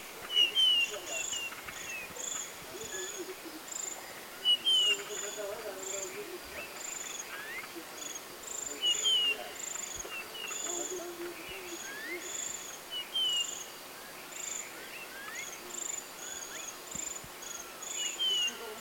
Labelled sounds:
Grey-headed Bullfinch (Pyrrhula erythaca)
- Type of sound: song
- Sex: female, male
- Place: Lama Camp, India
- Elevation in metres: 2300
- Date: 2017-03-02 08:30
- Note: 12 birds in bare treetop at forest edge below the camp